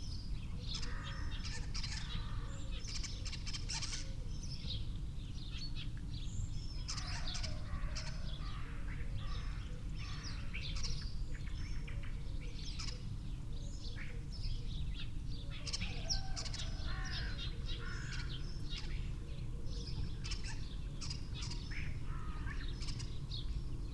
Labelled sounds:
Common Starling (Sturnus vulgaris)